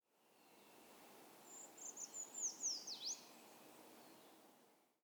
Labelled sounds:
Eurasian Treecreeper (Certhia familiaris)
- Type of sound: song
- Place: Gemeinde Schlins (near Schlins), Feldkirch, Vorarlberg, Austria
- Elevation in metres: 550
- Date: 2022-03-04 10:15
- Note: same individual as XC705844 and XC705845